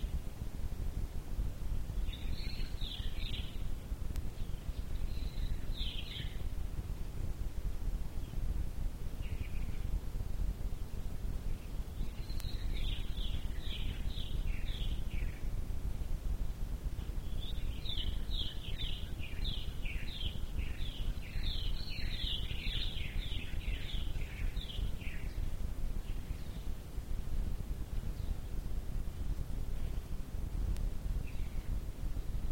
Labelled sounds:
White-browed Robin-Chat (Cossypha heuglini)